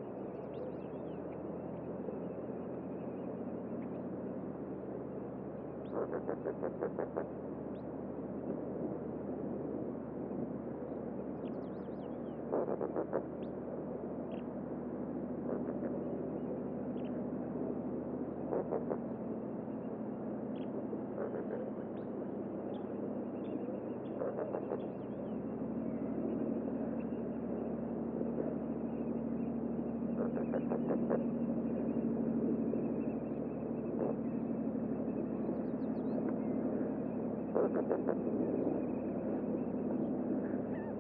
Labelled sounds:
Roseate Spoonbill (Platalea ajaja)
- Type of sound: call